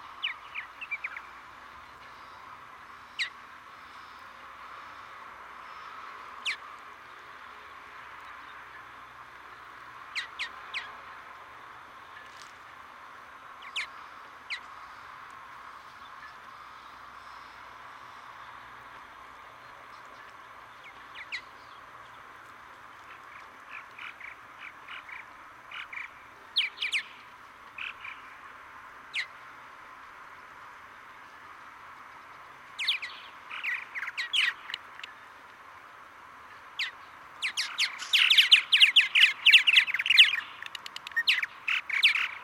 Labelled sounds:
Purple Martin (Progne subis)